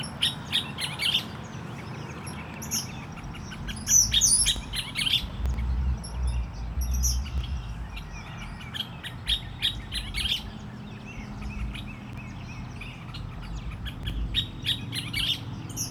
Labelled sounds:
Scissor-tailed Flycatcher (Tyrannus forficatus)
- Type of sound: song
- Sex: male
- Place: 10 (near Bossier City), Bossier Parish, Louisiana, United States
- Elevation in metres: 50
- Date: 2015-06-01 05:40
- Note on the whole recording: Fol XC323786 Continuation of dawn song/ same male. Closer Am Robin now singing dawn song. Interestingly, pre-dawn AMRO singers were limited to areas east of the parkway